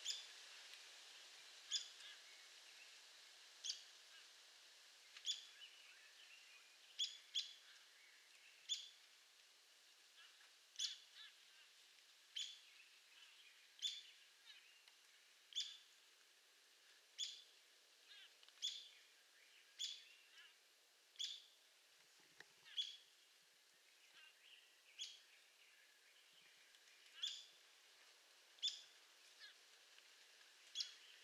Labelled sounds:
Arizona Woodpecker (Leuconotopicus arizonae)